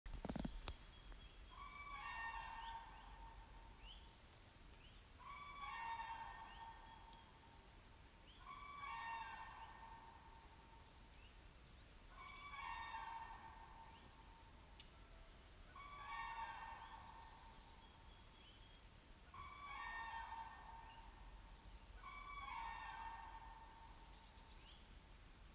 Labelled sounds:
Common Crane (Grus grus)
- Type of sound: duet
- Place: Gmina Białowieża (near Teremiski), Hajnówka County, Podlaskie Voivodeship, Poland
- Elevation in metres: 160
- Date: 2020-07-22 05:01
- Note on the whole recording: Not modified. I was standing in a bog surrounded by pine forest; the birds were probably calling from an adjacent bog I could not see